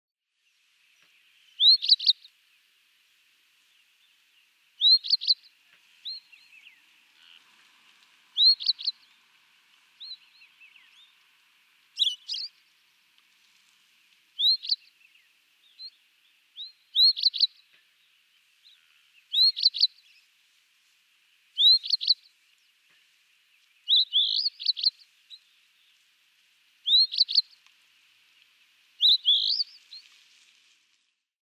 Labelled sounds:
Streaked Rosefinch (Carpodacus rubicilloides)
- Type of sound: song
- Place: Monastery south of Lhasa, China
- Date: 2019-07-23 18:00